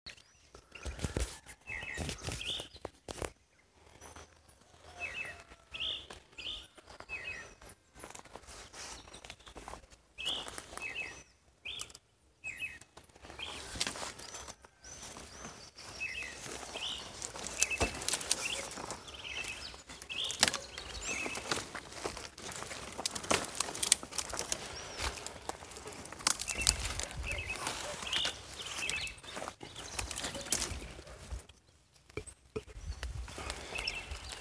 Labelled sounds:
Creamy-bellied Thrush (Turdus amaurochalinus)
- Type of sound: call
- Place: Martins, Rio Grande do Norte, Brazil
- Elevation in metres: 700
- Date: 2017-01-02 05:52